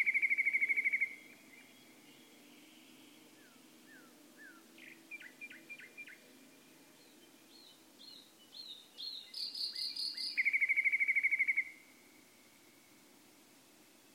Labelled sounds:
Common Nightingale (Luscinia megarhynchos)
- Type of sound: song